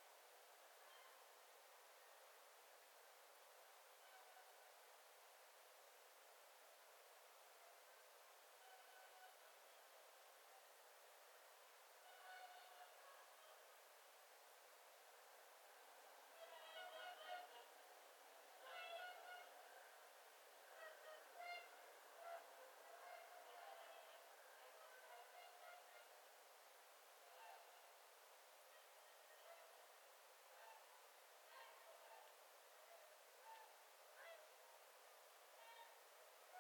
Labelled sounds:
Whooper Swan (Cygnus cygnus)
- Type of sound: flight call, nocturnal flight call
- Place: Great Britain (near Nafferton), East Riding of Yorkshire, England, United Kingdom
- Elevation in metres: 10
- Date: 2021-03-22 23:15
- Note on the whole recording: Flock of birds over